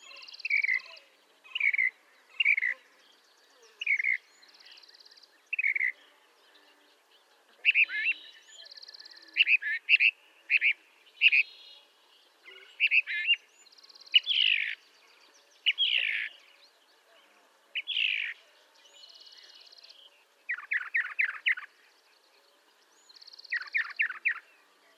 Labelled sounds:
Northern Mockingbird (Mimus polyglottos)
- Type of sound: song